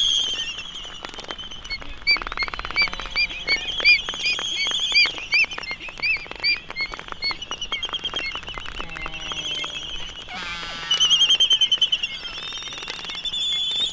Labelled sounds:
Laysan Albatross (Phoebastria immutabilis)